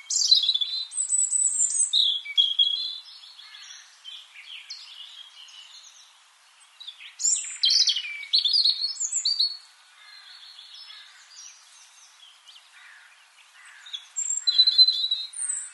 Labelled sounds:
European Robin (Erithacus rubecula)
- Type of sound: song